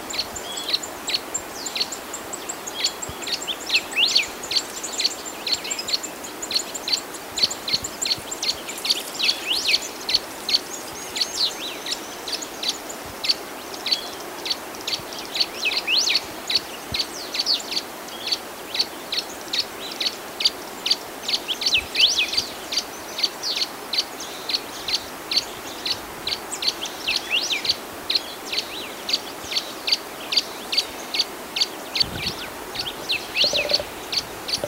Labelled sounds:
Sooty-fronted Spinetail (Synallaxis frontalis)
- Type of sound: call